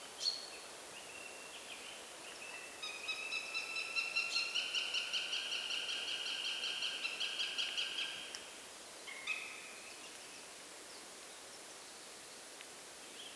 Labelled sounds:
Northern Goshawk (Accipiter gentilis)
- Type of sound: song